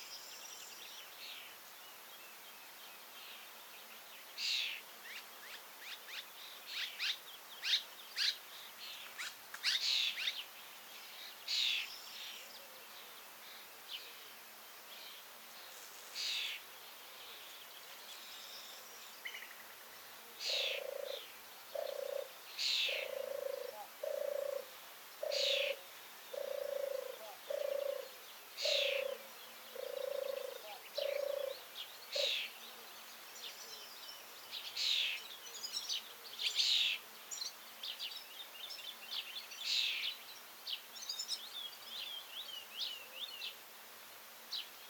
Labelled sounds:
European Turtle Dove (Streptopelia turtur)
- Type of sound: song